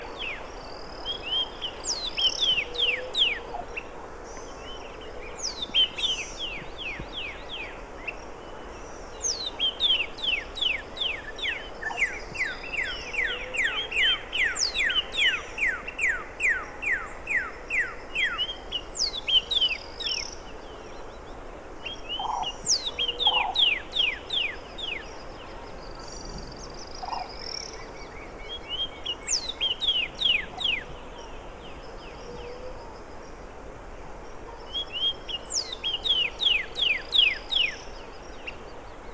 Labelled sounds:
Vermilion Cardinal (Cardinalis phoeniceus)
- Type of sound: song
- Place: Foothills of Serrania de San Luis, Falcon 50 -, Venezuela
- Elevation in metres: 200
- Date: 1997-07-06 07:00